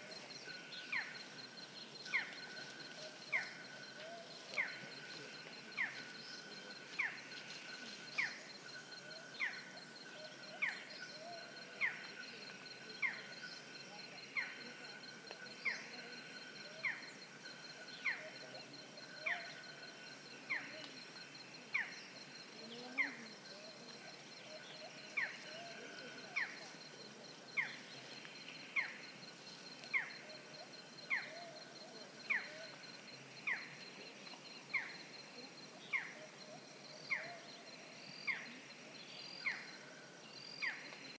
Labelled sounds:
Barred Forest Falcon (Micrastur ruficollis)
- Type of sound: song